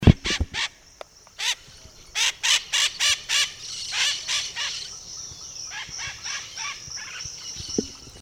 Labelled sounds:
White-eyed Parakeet (Psittacara leucophthalmus)
- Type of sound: call
- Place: Iberia, Madre de Dios, Peru
- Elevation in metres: 300
- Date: 2011-11-15 05:30
- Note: Natural calls from a flyby pair